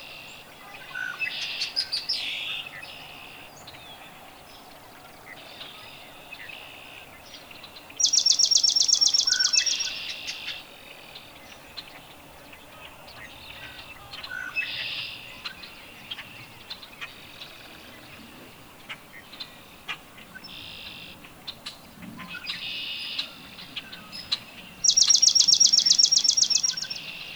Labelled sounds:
Swamp Sparrow (Melospiza georgiana)
- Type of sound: song